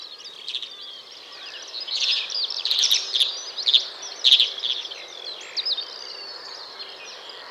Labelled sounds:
Eurasian Skylark (Alauda arvensis)
- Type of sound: alarm call, flight call
- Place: Davron, Yvelines, Île-de-France, France
- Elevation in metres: 110
- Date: 2020-04-18 07:00